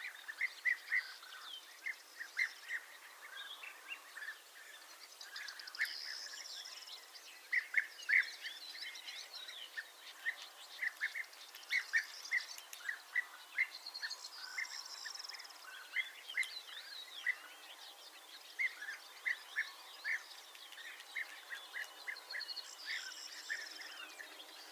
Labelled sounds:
European Bee-eater (Merops apiaster)